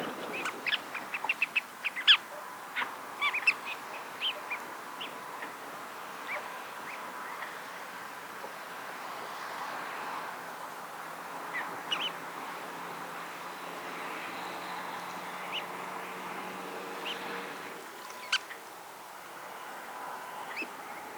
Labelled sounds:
Ruddy Turnstone (Arenaria interpres)
- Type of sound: call, flight call
- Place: Hyères, Var, Provence-Alpes-Côte d'Azur, France
- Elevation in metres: 0
- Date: 2017-08-23 19:00